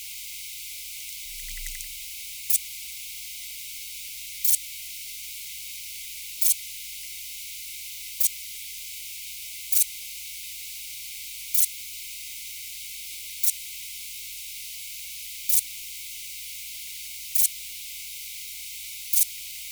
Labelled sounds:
Maquis Bush-cricket (Rhacocleis silvestrii)
- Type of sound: calling song